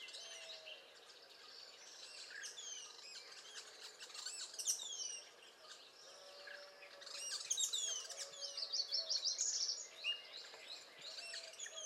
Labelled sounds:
Rose-throated Becard (Pachyramphus aglaiae)
- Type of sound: call